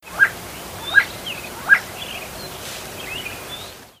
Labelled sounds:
See-see Partridge (Ammoperdix griseogularis)
- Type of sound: call
- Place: Geno protected area, Iran
- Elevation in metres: 950
- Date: 2019-04-29 07:30